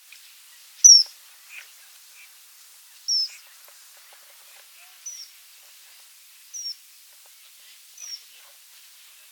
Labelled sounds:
Common Kingfisher (Alcedo atthis)
- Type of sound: flight call
- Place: Vauvert, Gard, Languedoc-Roussillon, France
- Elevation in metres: 0
- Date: 2017-04-17 14:00